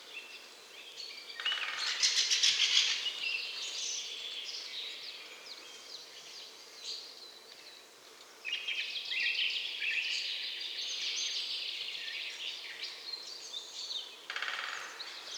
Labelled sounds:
Great Spotted Woodpecker (Dendrocopos major)
- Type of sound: alarm call, call
- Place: Grande-Rivière Château, Jura, Bourgogne-Franche-Comté, France
- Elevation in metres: 1100
- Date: 2021-03-31 07:30